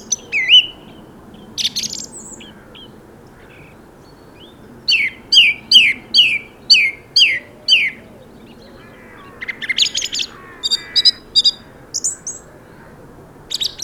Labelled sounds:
Song Thrush (Turdus philomelos)
- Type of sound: song